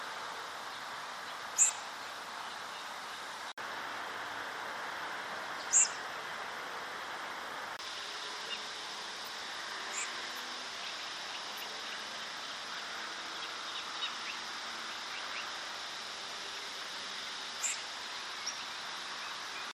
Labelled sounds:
Red-crested Pochard (Netta rufina)
- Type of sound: call
- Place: Amsterdam, Government of Amsterdam, North Holland, Netherlands
- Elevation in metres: 0
- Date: 2022-06-10 03:00